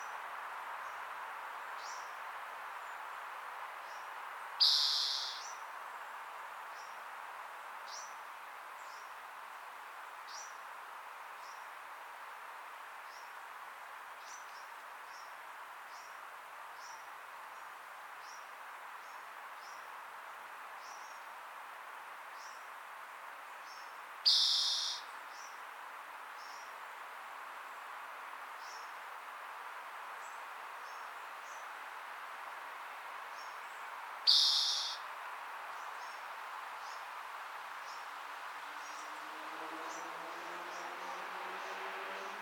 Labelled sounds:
Spotted Towhee (Pipilo maculatus)
- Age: adult
- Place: Swan Lake, Victoria, B.C., Canada
- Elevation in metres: 10
- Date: 2021-07-13 18:00
- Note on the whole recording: Natural vocalizations for single individual about 8 meters away in dense thicket on eastern edge of Swan Lake